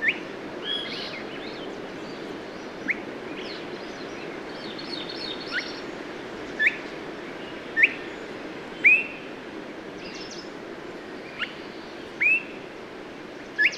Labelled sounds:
Swainson's Thrush (Catharus ustulatus)